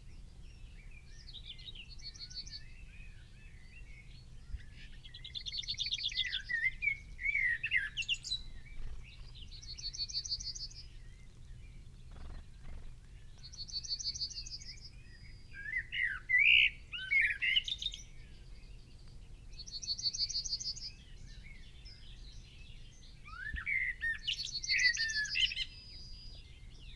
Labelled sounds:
Common Blackbird (Turdus merula)